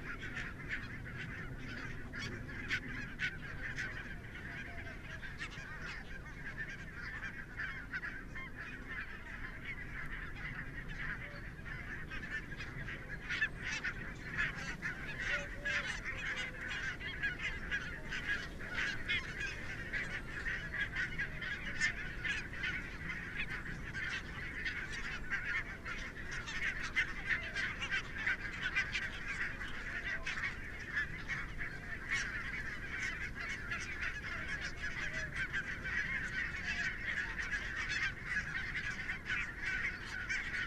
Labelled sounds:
Barnacle Goose (Branta leucopsis)